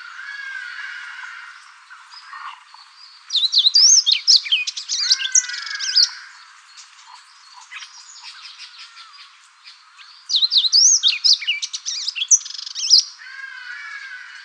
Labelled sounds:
Streaky Seedeater (Crithagra striolata)
- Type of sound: song